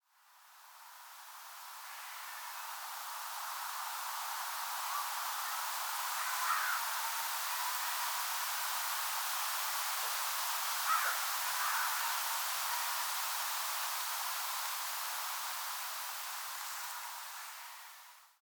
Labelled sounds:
American Crow (Corvus brachyrhynchos)
- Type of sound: call
- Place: Tredyffrin Township (near Wayne), Chester County, Pennsylvania, United States
- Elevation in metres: 50
- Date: 2017-01-15 15:25